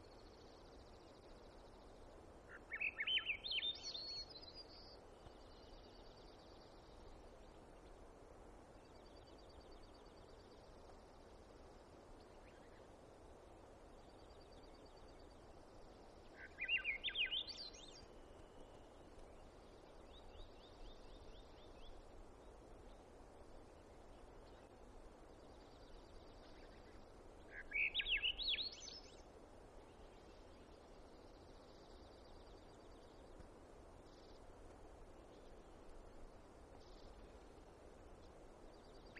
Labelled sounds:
Swainson's Thrush (Catharus ustulatus)
- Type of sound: song